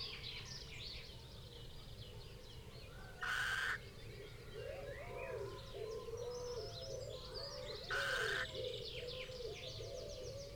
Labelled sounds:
Little Owl (Athene noctua)
- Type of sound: call